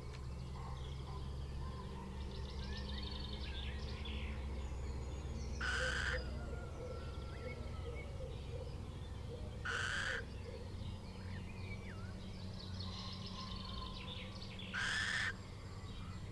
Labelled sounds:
Little Owl (Athene noctua)
- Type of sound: call